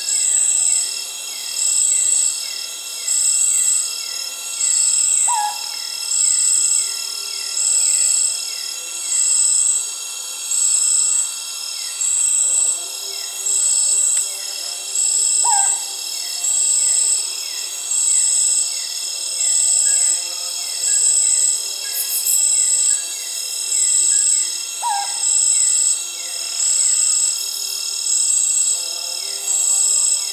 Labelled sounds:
Sunda Scops Owl (Otus lempiji)
- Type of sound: song